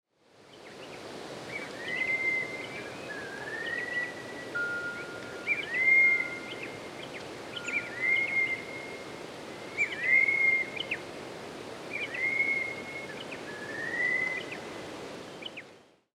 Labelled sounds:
Fan-tailed Cuckoo (Cacomantis flabelliformis)
- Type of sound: call
- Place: Lune River, Huon Valley Council, Tasmania, Australia
- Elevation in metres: 50
- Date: 2020-11-17 17:00